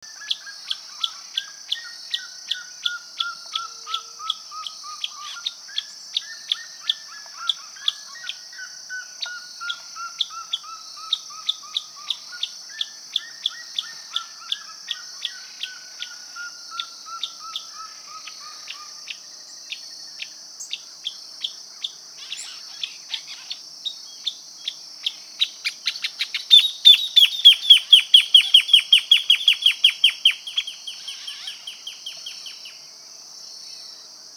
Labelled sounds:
Greater Thornbird (Phacellodomus ruber)
- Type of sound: call, song
- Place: Paulo de Faria, Paulo de Faria, São Paulo, Brazil
- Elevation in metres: 460
- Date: 2021-03-22 07:00